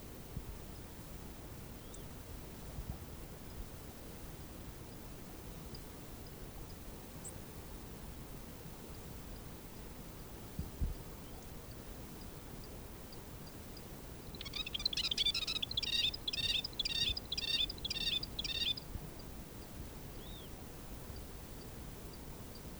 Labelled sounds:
Scarlet-bellied Mountain Tanager (Anisognathus igniventris)